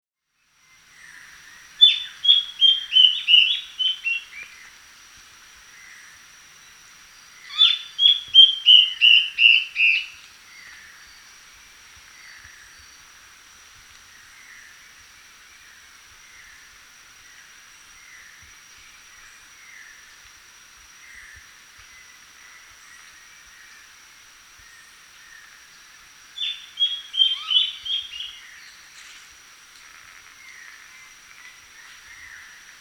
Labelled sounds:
Yellow-browed Antbird (Hypocnemis hypoxantha)